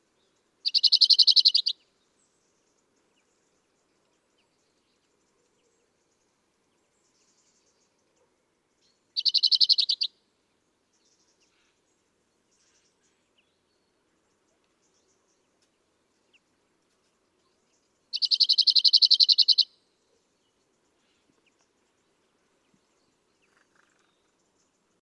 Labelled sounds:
Cirl Bunting (Emberiza cirlus)
- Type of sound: song